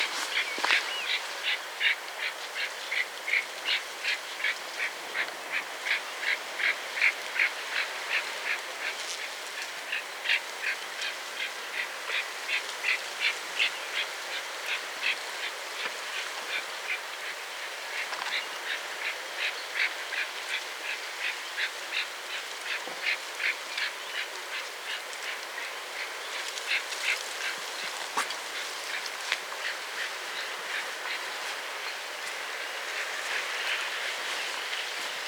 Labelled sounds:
Red-legged Partridge (Alectoris rufa)
- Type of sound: rasping song, song
- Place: Ersa, Haute-Corse, Corsica, France
- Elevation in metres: 0
- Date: 2019-04-14 07:00